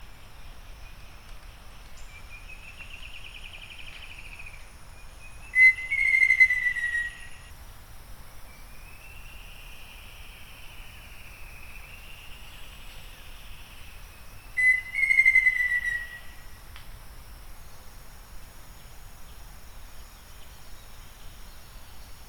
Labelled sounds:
Black-faced Antthrush (Formicarius analis)
- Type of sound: song
- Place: Carajás, Aguas Claras area, Pará, Brazil
- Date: 2005-01-13 08:30
- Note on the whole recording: ID certainty 100%. (Archiv. tape 353 side A track 34 seq. A)